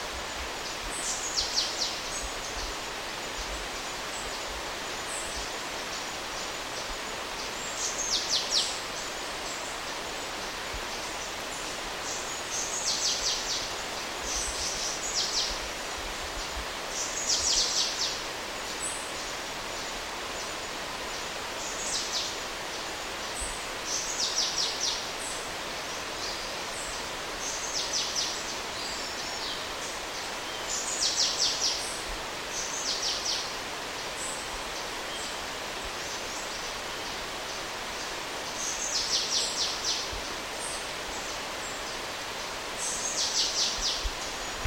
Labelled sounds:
Black-faced Grosbeak (Caryothraustes poliogaster)
- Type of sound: call
- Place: Labú - Revenido Junction - Saslaya NP, Nicaragua
- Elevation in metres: 440
- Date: 2016-03-13 11:00
- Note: In a mixed species flock in the canopy. Background noise comes from Labu River. Saslaya NP foothills